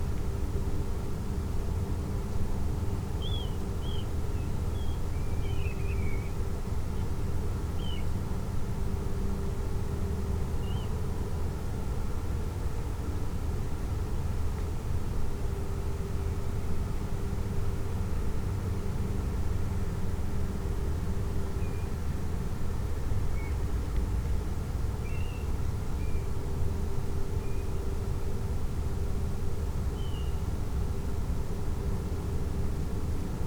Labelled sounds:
European Golden Plover (Pluvialis apricaria)
- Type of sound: nocturnal flight call
- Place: Vouillé, Vienne, Nouvelle-Aquitaine, France
- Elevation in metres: 130
- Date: 2021-03-02 01:00